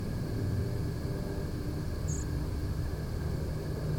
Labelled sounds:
White-throated Sparrow (Zonotrichia albicollis)
- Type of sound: nocturnal flight call
- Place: Cavan-Monaghan (near Millbrook), Peterborough County, Ontario, Canada
- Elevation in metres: 240
- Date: 2021-08-15 01:00
- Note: Millbrook Nocturnal Flight Call Station